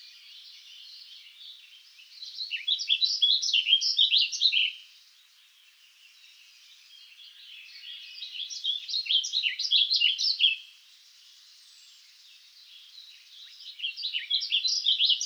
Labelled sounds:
Warbling Vireo (Vireo gilvus)
- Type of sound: song